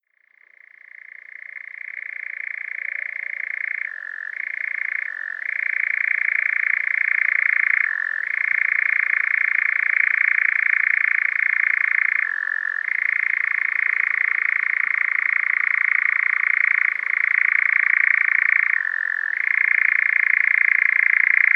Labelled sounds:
European Nightjar (Caprimulgus europaeus)
- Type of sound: song
- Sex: male
- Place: Soest, Soest, Utrecht, Netherlands
- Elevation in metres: 20
- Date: 2019-06-17 22:38
- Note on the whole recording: singing male